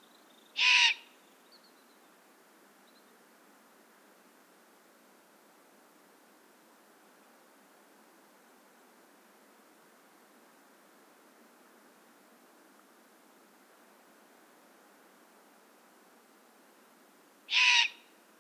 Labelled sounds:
Great Horned Owl (Bubo virginianus)